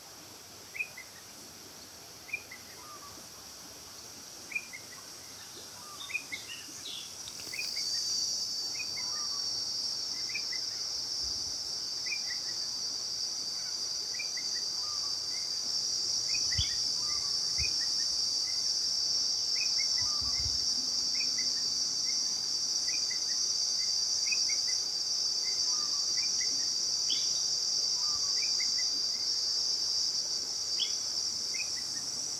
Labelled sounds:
Striated Pardalote (Pardalotus striatus)
- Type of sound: song
- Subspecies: uropygialis
- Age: adult
- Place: Leanyer, City of Darwin, Northern Territory, Australia
- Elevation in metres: 10
- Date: 2022-01-01 08:55
- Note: two males giving territorial song